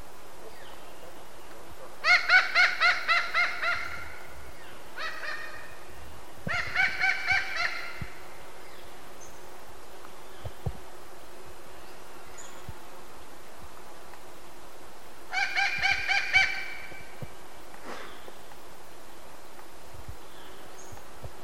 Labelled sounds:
Thick-billed Parrot (Rhynchopsitta pachyrhyncha)
- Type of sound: call